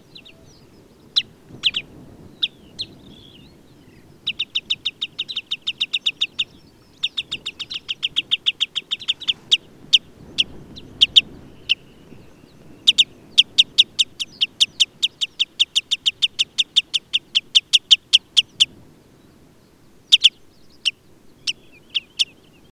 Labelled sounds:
Wood Sandpiper (Tringa glareola)
- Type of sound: alarm call